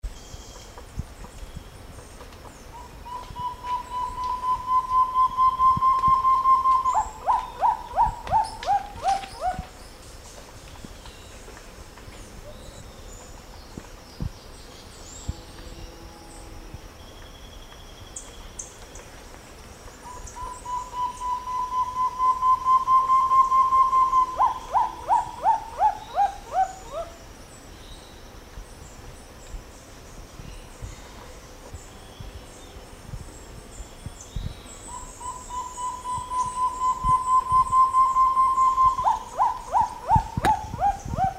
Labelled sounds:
Short-tailed Antthrush (Chamaeza campanisona)
- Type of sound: song
- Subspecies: punctigula
- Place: Macas, Ecuador
- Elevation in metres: 1350
- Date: 2010-02-14 15:00